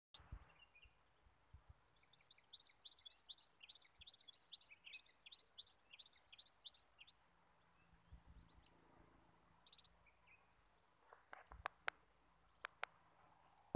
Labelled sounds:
Yellow-crowned Canary (Serinus flavivertex)
- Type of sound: song
- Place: Rongai, Rombo, Kilimanjaro Region, Tanzania
- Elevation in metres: 2000
- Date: 2018-08-10 11:13
- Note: a bird calling on top of a bushwillow while others are feeding on the ground